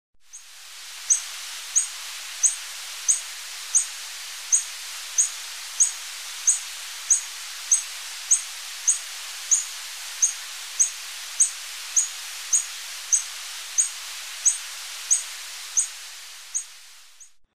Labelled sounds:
Rufous-gaped Hillstar (Urochroa bougueri)
- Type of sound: song
- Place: Pichincha: Mindo area, Ecuador
- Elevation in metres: 1400